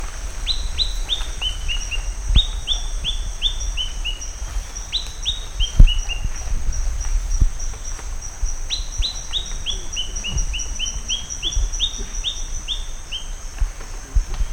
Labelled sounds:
Scaly-throated Leaftosser (Sclerurus guatemalensis)
- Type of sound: song
- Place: Pipeline Road, Colon, Panama
- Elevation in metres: 100
- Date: 2007-11-20